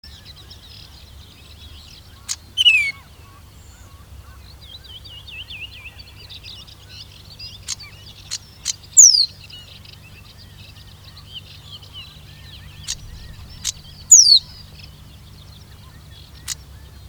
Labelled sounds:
Sedge Warbler (Acrocephalus schoenobaenus)
- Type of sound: call, song
- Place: Zapolyarnyy rayon, Nenetskiy, Russian Federation
- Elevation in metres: 0
- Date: 2017-06-22 22:30